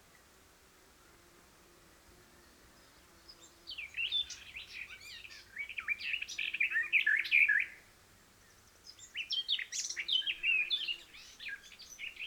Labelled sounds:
Garden Warbler (Sylvia borin)